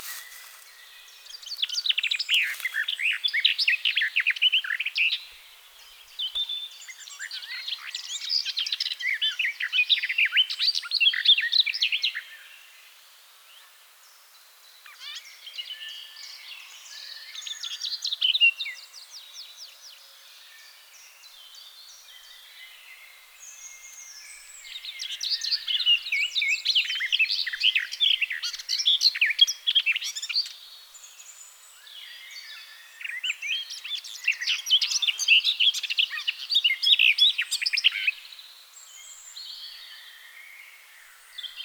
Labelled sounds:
Garden Warbler (Sylvia borin)
- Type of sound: song
- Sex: male
- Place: Arrondissement de Châtellerault (near Chalais), Vienne, Nouvelle-Aquitaine, France
- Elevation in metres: 60
- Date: 2023-05-02 12:08